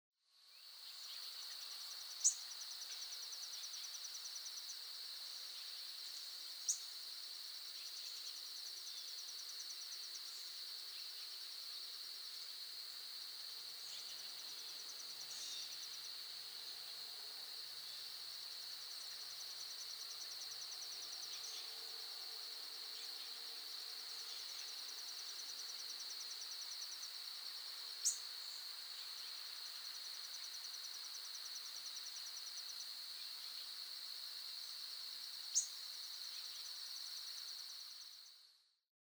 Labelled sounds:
Mourning Warbler (Geothlypis philadelphia)
- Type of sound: flight call
- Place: Elkins Park, PA, United States
- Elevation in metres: 60
- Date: 2014-08-18 06:36
- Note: two foraging birds